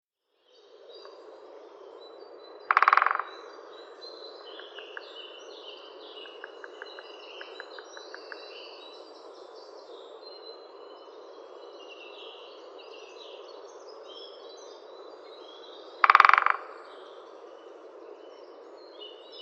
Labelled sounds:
Great Spotted Woodpecker (Dendrocopos major)
- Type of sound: drum
- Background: Winterkoning)
- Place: Heilig Geestgoedbos, Munte, Oost-Vlaanderen, Belgium
- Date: 2008-03-08 09:40